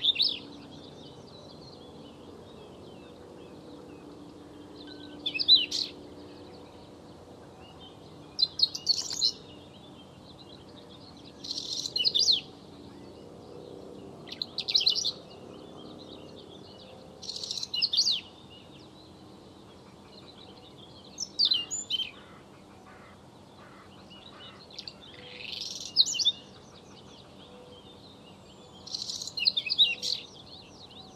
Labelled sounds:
Whinchat (Saxicola rubetra)
- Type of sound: song